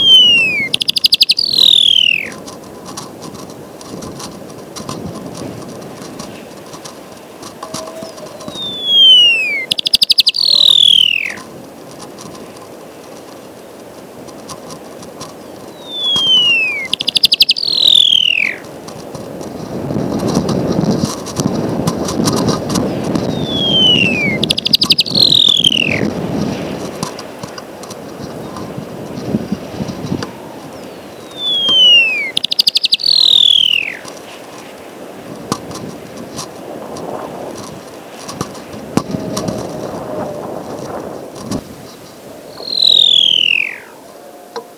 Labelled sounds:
African Rock Pipit (Anthus crenatus)
- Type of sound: song